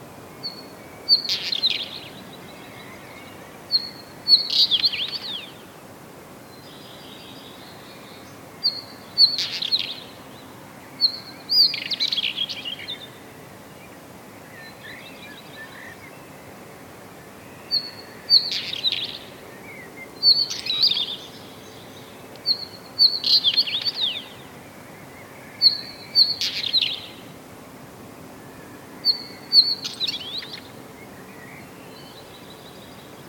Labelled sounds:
Northern Wheatear (Oenanthe oenanthe)
- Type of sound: song